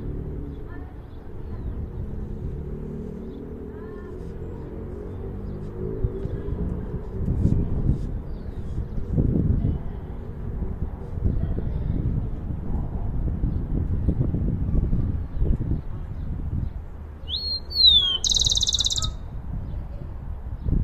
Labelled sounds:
Rufous-collared Sparrow (Zonotrichia capensis)
- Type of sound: song